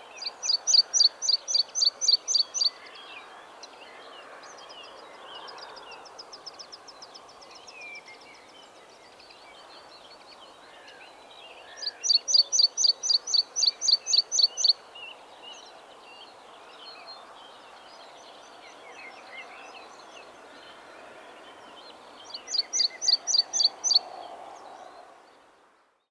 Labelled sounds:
Meadow Pipit (Anthus pratensis)
- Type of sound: song